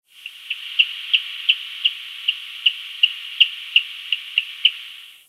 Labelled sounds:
Rufous-sided Crake (Laterallus melanophaius)
- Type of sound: call
- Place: PN El Rey, Salta, Argentina
- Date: 1991-06-18